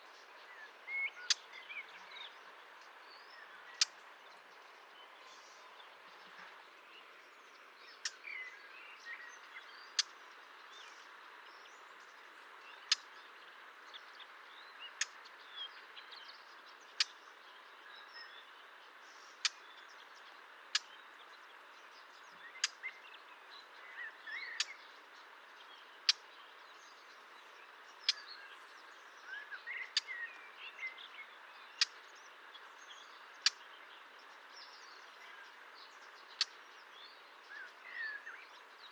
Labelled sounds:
Blyth's Reed Warbler (Acrocephalus dumetorum)
- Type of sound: call